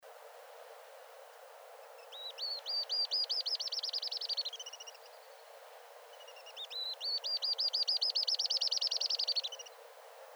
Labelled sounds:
Itatiaia Spinetail (Asthenes moreirae)
- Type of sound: song
- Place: Pico da Caledônia, Nova Friburgo, RJ, Brazil
- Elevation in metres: 2200
- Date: 2018-11-03 09:30